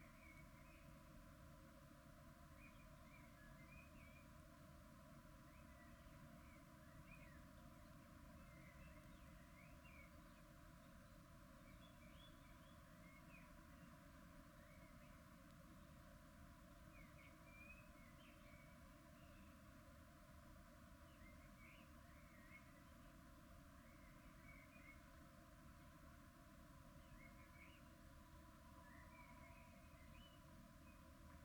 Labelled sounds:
Common Blackbird (Turdus merula)
- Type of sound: dawn song